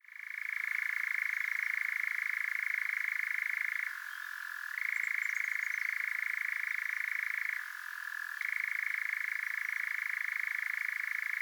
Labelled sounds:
European Nightjar (Caprimulgus europaeus)
- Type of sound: song
- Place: Hel, Puck County, Pomeranian Voivodeship, Poland
- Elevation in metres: 0
- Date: 2022-07-02 22:00